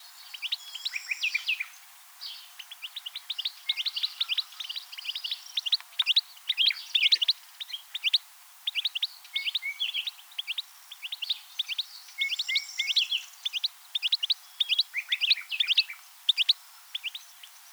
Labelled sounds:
European Goldfinch (Carduelis carduelis)
- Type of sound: song
- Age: adult
- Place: ACINIPO ROMAN TOWN, Spain
- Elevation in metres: 900
- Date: 2023-04-21 16:30
- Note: Bird singing from trees within the fenced area of the ancient site